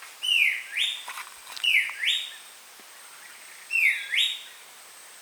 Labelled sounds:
Varzea Schiffornis (Schiffornis major)
- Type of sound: song
- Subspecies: major
- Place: Sani lodge, Napo, Ecuador
- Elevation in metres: 220
- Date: 2012-03-31 12:04